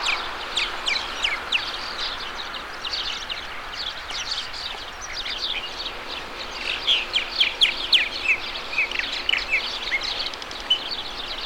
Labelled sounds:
Purple Martin (Progne subis)